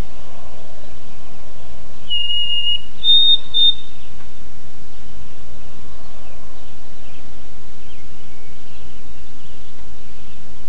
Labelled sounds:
White-throated Sparrow (Zonotrichia albicollis)